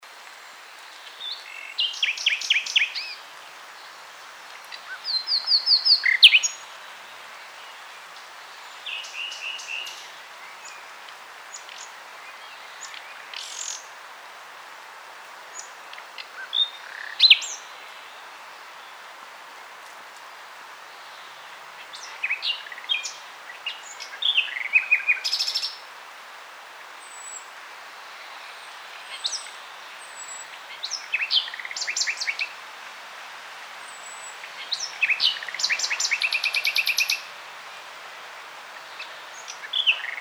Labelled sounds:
Common Nightingale (Luscinia megarhynchos)
- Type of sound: song
- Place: Berlin, Park around Spandau Fortress, Germany
- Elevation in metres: 40
- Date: 2020-05-04 11:35